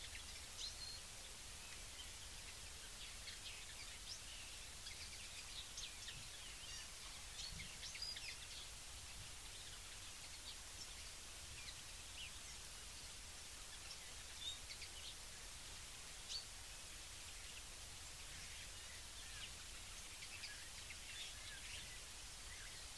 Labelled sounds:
Common Linnet (Linaria cannabina)